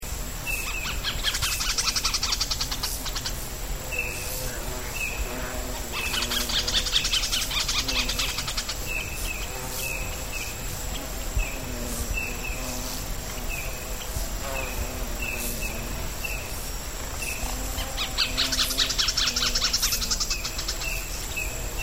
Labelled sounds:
Rufous-fronted Thornbird (Phacellodomus rufifrons)
- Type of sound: song
- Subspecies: sincipitalis
- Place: Estancia Las Madres, Santa Cruz, Bolivia
- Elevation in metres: 500
- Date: 1994-03-11 9:00